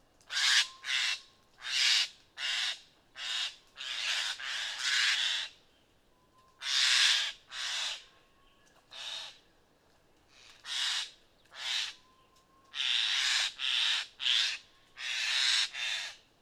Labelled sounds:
Black-headed Jay (Garrulus lanceolatus)